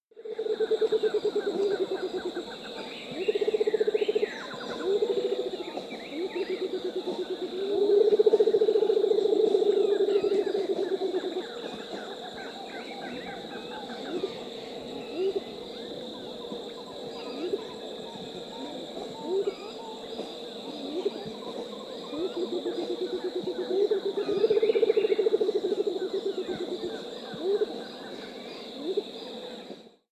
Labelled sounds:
Amazonian Motmot (Momotus momota)
- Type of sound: call
- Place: Quebrada Upaquihua, San Martín, Peru
- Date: 2008-01-02 08:15
- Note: ID certainty 100%. (Archiv. tape 525 side A track 30 seq. A)